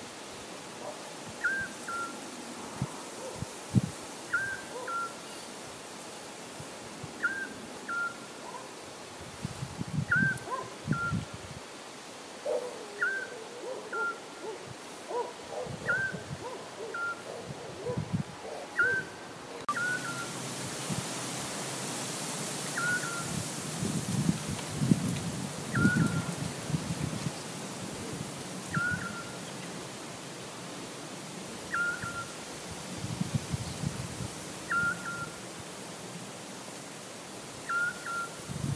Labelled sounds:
Eurasian Scops Owl (Otus scops)